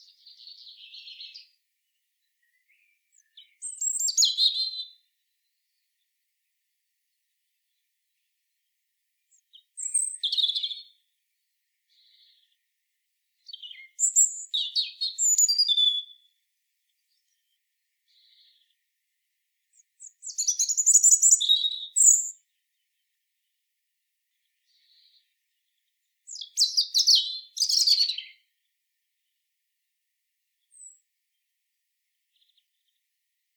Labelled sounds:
European Robin (Erithacus rubecula)
- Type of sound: song